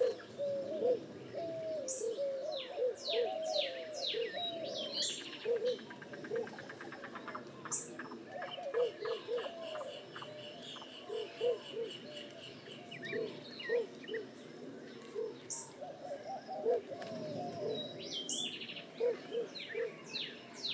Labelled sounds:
Russet-crowned Motmot (Momotus mexicanus)